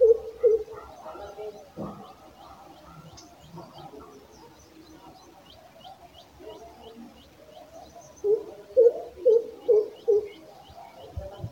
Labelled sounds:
Greater Coucal (Centropus sinensis)
- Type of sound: song